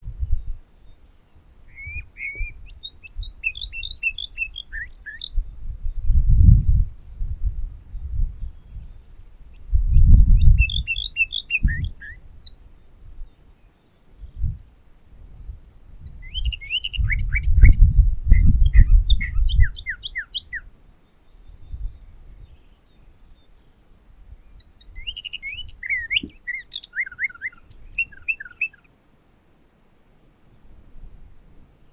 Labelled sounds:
Eastern Orphean Warbler (Curruca crassirostris)
- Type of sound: song
- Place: Yahyalı, Kayseri, Turkey
- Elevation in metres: 900
- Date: 2021-05-21 17:00